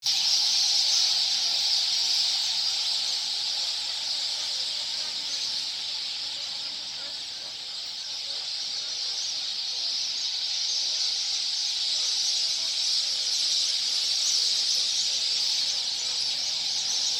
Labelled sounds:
Plumed Whistling Duck (Dendrocygna eytoni)
- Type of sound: flight call
- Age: adult, juvenile
- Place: Fogg Dam, Litchfield Municipality, Northern Territory, Australia
- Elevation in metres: 10
- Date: 2022-06-25 07:01
- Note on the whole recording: cacophony of disturbed flock wheeling around before settling again; whirring of wings also audible